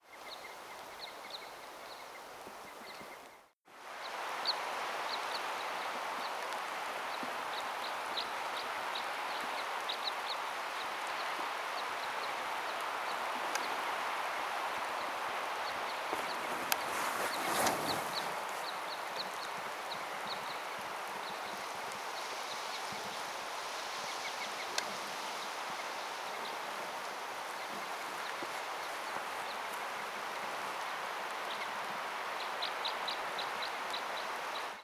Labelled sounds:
Red Crossbill (Loxia curvirostra)
- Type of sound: call, flight call
- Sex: female, male
- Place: Särgla, Peipsiääre Parish, Tartu maakond, Estonia
- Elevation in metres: 70
- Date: 2020-01-19 09:30
- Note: N4 & N8